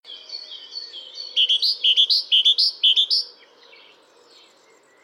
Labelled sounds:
Great Tit (Parus major)
- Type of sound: song
- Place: Geel, Antwerpen, Vlaanderen, Belgium
- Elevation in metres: 20
- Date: 2020-05-03 06:40